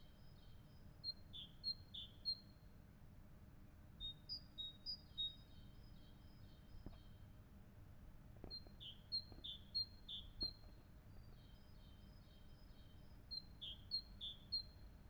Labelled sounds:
Great Tit (Parus major)
- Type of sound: song